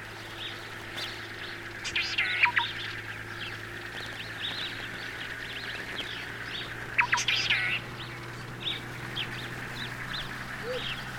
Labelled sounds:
Crimson-breasted Shrike (Laniarius atrococcineus)
- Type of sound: call